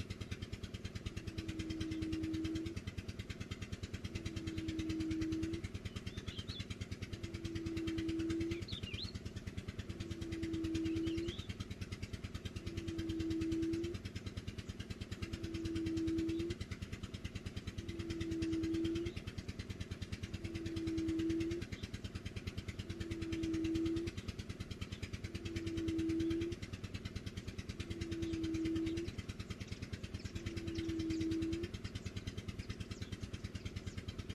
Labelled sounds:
Common Buttonquail (Turnix sylvaticus)
- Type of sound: song